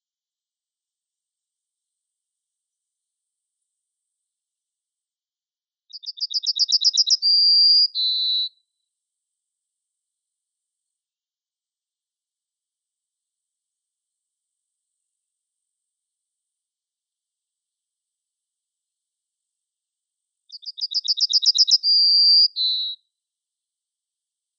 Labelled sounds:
Yellowhammer (Emberiza citrinella)
- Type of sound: song